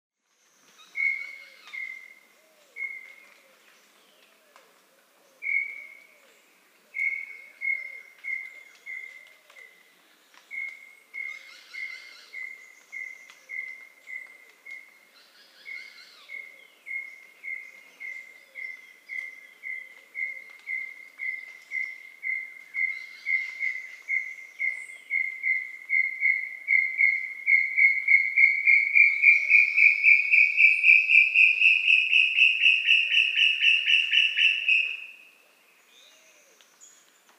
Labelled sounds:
Brown Tinamou (Crypturellus obsoletus)
- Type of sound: song
- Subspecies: obsoletus
- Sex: female
- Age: juvenile
- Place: Parque Natural Augusto Rushi, São José dos Campos, SP, Brazil
- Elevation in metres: 750
- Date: 2014-08-03 07:30